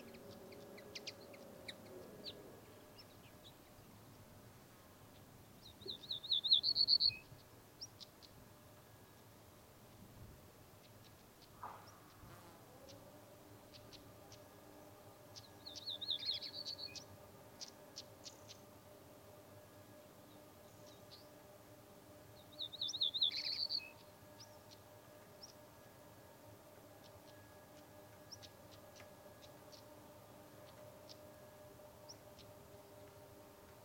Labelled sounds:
Ortolan Bunting (Emberiza hortulana)
- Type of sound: song